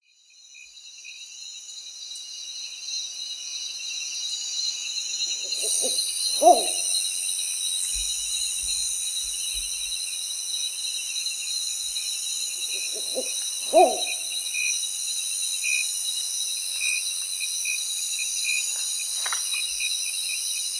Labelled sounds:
Black-banded Owl (Strix huhula)
- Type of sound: call, song
- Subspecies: albomarginata
- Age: adult
- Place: Highway 101 SW de Cataratas de Iguazu, PN Iguazu, Missiones, Argentina
- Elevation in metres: 240
- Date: 2019-03-03 20:30